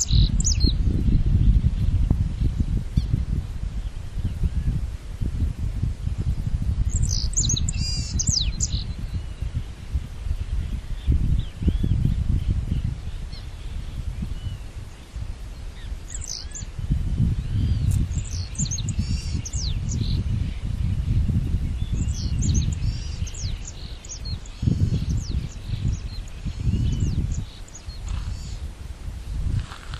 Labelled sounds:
Hellmayr's Pipit (Anthus hellmayri)
- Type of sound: song